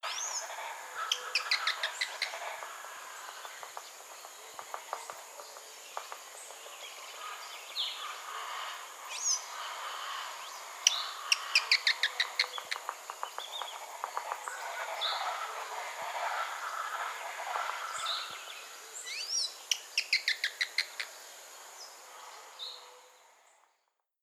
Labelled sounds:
Pearly-vented Tody-Tyrant (Hemitriccus margaritaceiventer)
- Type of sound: call
- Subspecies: septentrionalis
- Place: Mana Dulce, Cundinamarca, Colombia
- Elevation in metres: 380
- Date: 2018-07-22 09:00